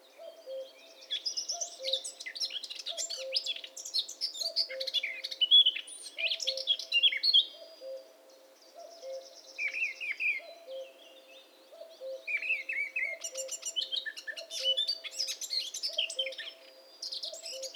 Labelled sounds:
Eurasian Blackcap (Sylvia atricapilla)
- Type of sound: song